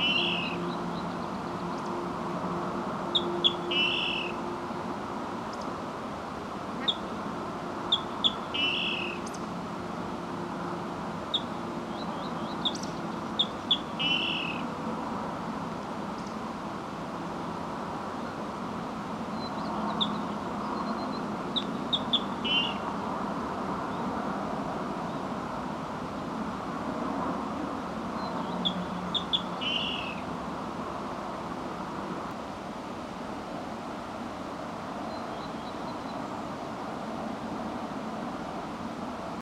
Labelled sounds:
Water Rail (Rallus aquaticus)
- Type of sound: song